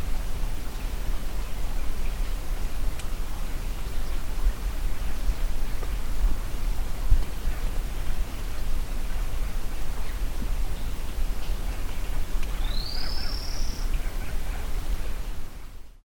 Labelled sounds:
Golden-browed Chat-Tyrant (Silvicultrix pulchella)
- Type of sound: call?